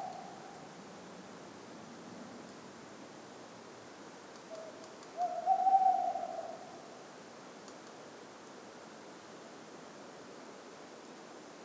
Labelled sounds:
Tawny Owl (Strix aluco)
- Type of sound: song